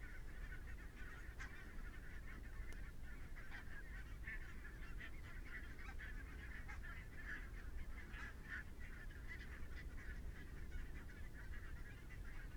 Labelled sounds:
Barnacle Goose (Branta leucopsis)